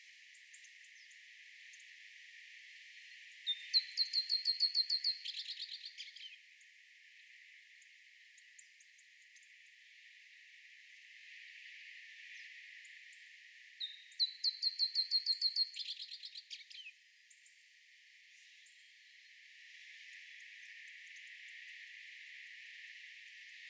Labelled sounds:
Abert's Towhee (Melozone aberti)
- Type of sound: song